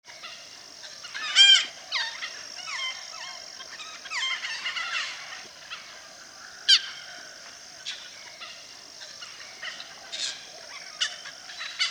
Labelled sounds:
Red-breasted Parakeet (Psittacula alexandri)
- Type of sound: call
- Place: Prey Veng, Preah Vihear, Cambodia
- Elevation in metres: 90
- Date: 2012-12-26 07:49
- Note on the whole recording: Calls from a feeding flock